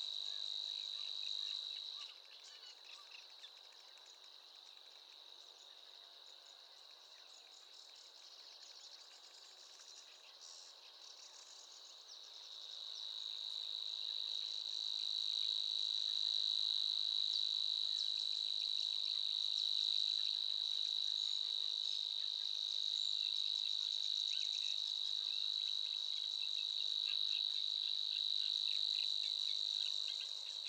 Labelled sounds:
Savi's Warbler (Locustella luscinioides)
- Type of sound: song